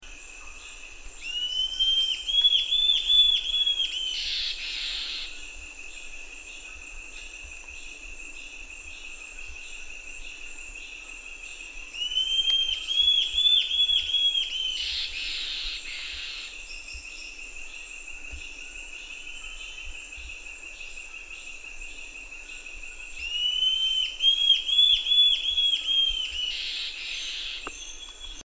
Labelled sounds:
Hairy-crested Antbird (Rhegmatorhina melanosticta)
- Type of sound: song
- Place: Porto Velho, Rondônia, Brazil
- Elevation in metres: 170
- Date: 2016-11-04 07:00